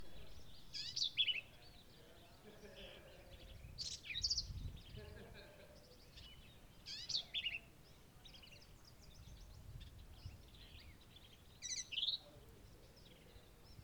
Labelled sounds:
Black-capped Vireo (Vireo atricapilla)
- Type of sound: song
- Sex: male
- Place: Indiahoma, Comanche County, Oklahoma, United States
- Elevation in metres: 500
- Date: 2022-05-01 08:30